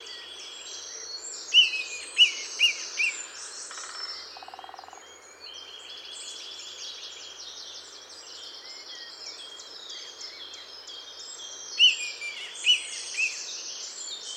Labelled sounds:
Red Kite (Milvus milvus)
- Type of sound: alarm call
- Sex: male
- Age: adult
- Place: Gateshead, England, United Kingdom
- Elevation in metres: 30
- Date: 2009-04-05 07:00
- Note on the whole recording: alarm in flight to dog near nest site. Wing tag WT15